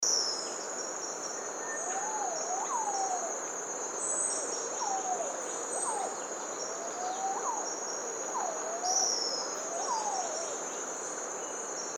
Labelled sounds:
Thick-billed Green Pigeon (Treron curvirostra)
- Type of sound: song
- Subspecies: smicrus
- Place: North Siberut, Kepulauan Mentawai, West Sumatra, Indonesia
- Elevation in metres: 50
- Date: 2019-08-24 06:48
- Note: "Barusan Green Pigeon"